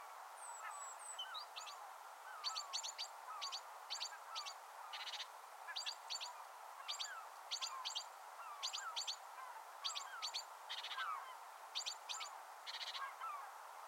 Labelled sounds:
Great Tit (Parus major)
- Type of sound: alarm call, call
- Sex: male
- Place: Kvaløya, Tromsø, Troms, Norway
- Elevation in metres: 440
- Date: 2017-03-12 13:30
- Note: H5 Binaural set up with high sensitivity Primo EM172 capsule, stereo